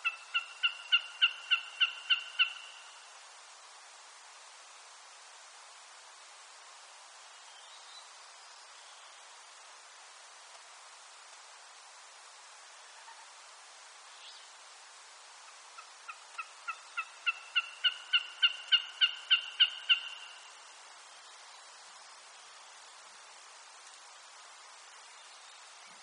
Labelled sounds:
Wilson's Snipe (Gallinago delicata)
- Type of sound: call